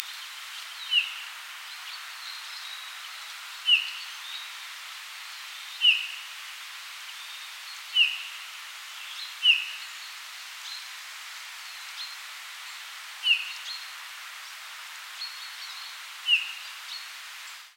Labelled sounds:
Eurasian Bullfinch (Pyrrhula pyrrhula)
- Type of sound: call
- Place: Frankfurt am Main, Darmstadt, Hessen, Germany
- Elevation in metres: 140
- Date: 2018-11-17 07:30